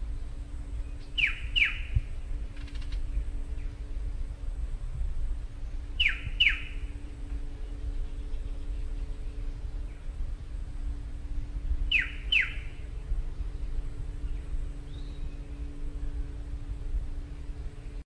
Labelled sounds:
Buff-breasted Wren (Cantorchilus leucotis)